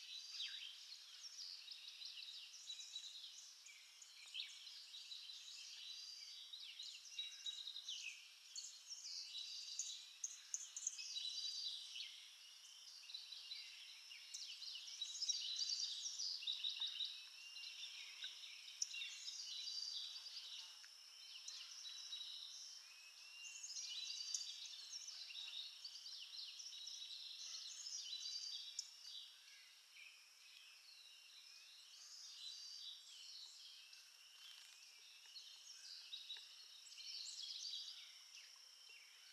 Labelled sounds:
Greater Pewee (Contopus pertinax)